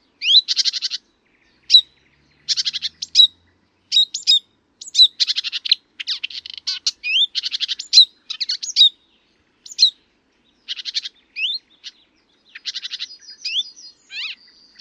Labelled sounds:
Marsh Warbler (Acrocephalus palustris)
- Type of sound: song